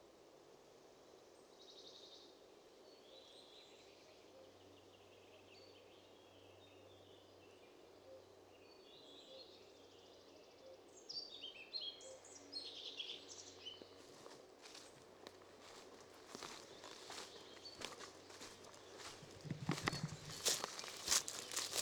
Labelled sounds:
European Pied Flycatcher (Ficedula hypoleuca)
- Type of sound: song